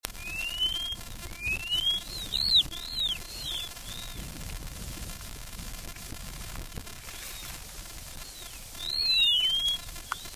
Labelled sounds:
Benguela Long-billed Lark (Certhilauda benguelensis)
- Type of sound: call
- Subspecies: kaokoensis
- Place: Uis area, Namibia
- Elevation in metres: 1200
- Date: 2009-11-13 10:15